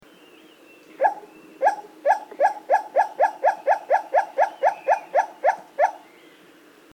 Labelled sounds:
Chestnut-throated Huet-huet (Pteroptochos castaneus)
- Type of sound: call
- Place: Lago Colbun, VII Region, Chile
- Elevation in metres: 0
- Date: 2010-02-03
- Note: natural vocalization, alternate call type